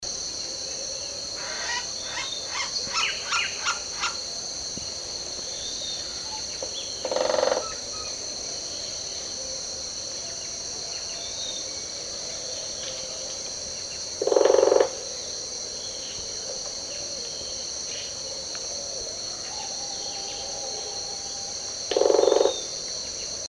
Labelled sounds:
Chestnut Woodpecker (Celeus elegans)
- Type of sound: call, drumming
- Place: Bosque Ripario Rio Bodoquero - Vd San Jorge; Morelia, Caquetá, Colombia
- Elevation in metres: 240
- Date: 2022-01-01 07:00